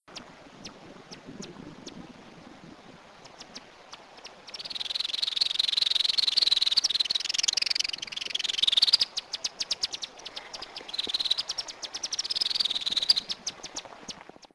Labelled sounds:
Chestnut-winged Cinclodes (Cinclodes albidiventris)
- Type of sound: song
- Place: Pico el Aguila, Mérida, Venezuela
- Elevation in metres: 2500
- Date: 2009-11-21 08:30